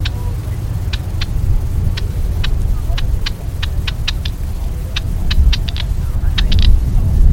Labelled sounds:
Brown Bush Warbler (Locustella luteoventris)
- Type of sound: call
- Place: Hong Kong, China
- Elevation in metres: 200
- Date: 2021-02-28 12:30